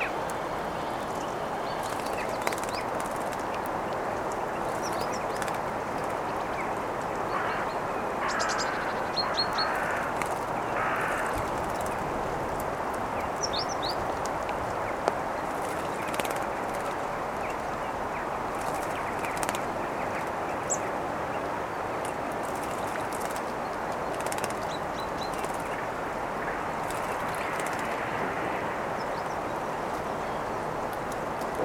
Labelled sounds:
Eurasian Bullfinch (Pyrrhula pyrrhula)
- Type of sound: wingbeats of bathing